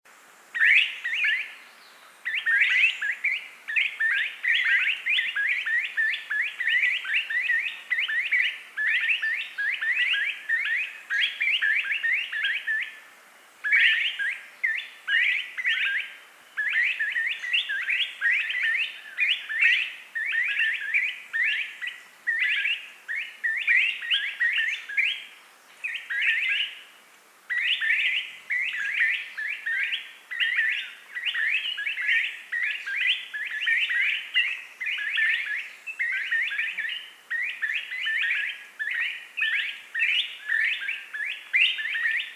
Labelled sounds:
Blue-backed Manakin (Chiroxiphia pareola)
- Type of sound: chorus
- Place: Serra do Quengo, Usina Frei Caneca, Jaqueira, Pernambuco, Brazil
- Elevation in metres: 750
- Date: 2003-10-04 8:10
- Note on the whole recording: DCB 459-7, males around the arena, minutes before starting the display. This vocalization probably has the function of attracting females to the male display area